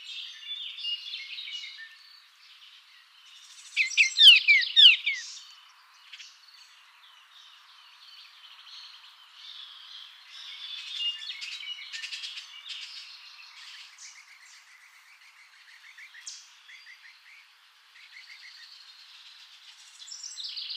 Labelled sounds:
Bullock's Oriole (Icterus bullockii)